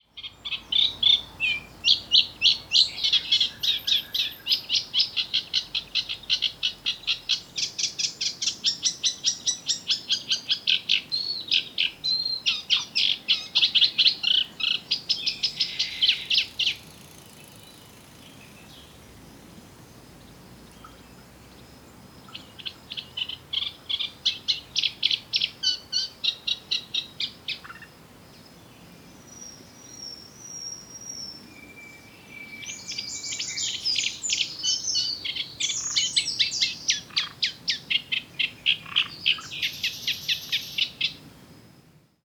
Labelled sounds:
Eurasian Reed Warbler (Acrocephalus scirpaceus)
- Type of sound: song
- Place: Ribeira da Assêca - Ponte São Domingos, Tavira, Faro, Portugal
- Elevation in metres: 10
- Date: 2022-05-08 08:42